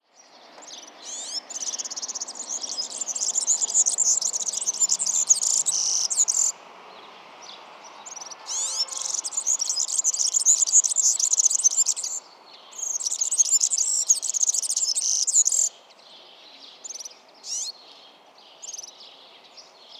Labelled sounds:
European Serin (Serinus serinus)
- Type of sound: call, song
- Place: Albi, Tarn, Occitanie, France
- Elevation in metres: 180
- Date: 2020-03-27 14:00